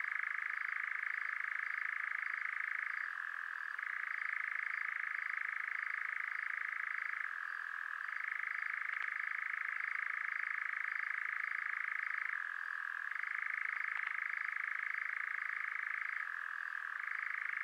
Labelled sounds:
European Nightjar (Caprimulgus europaeus)
- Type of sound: song